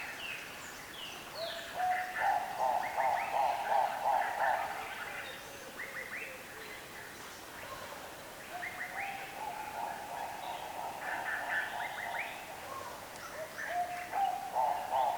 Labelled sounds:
Livingstone's Turaco (Tauraco livingstonii)
- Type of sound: song